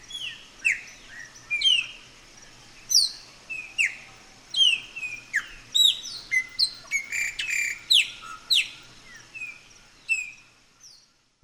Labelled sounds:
Chopi Blackbird (Gnorimopsar chopi)
- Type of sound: song